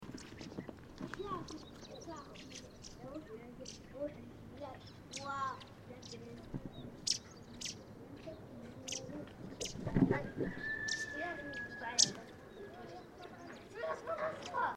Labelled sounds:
African Pipit (Anthus cinnamomeus)
- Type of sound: call
- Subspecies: eximius
- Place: Abha, Aseer Province, Saudi Arabia
- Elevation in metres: 2700
- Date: 2022-08-18 15:30